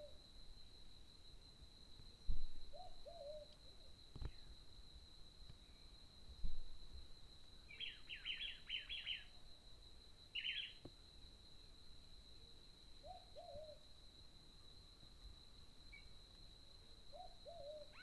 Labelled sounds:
Yungas Manakin (Chiroxiphia boliviana)
- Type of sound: song